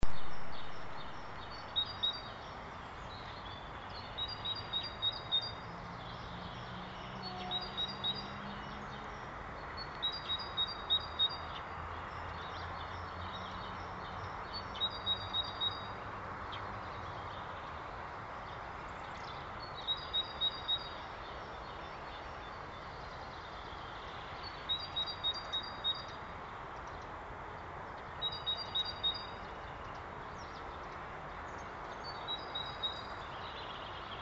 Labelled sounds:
Great Tit (Parus major)
- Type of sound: song, type of song: hand "glassy bell"
- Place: Russian Federation Cheboksary, gorod Cheboksary, Chuvashia, Russian Federation
- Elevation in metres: 160
- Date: 2013-04-18 13:00